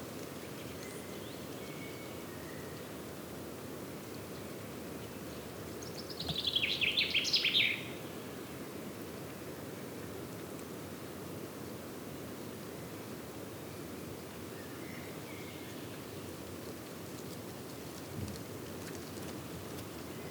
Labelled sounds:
Common Chaffinch (Fringilla coelebs)